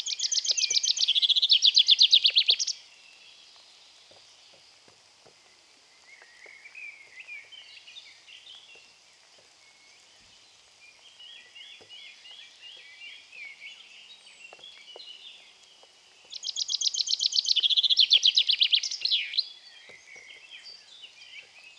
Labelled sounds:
Common Chaffinch (Fringilla coelebs)
- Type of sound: song